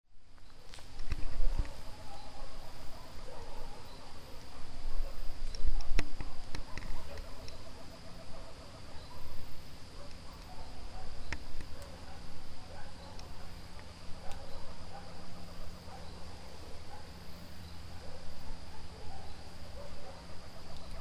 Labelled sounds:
Koepcke's Screech Owl (Megascops koepckeae)
- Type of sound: song
- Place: Hoya de Loja - Área Urbana, Ecuador
- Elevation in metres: 2200
- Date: 2019-01-07 22:17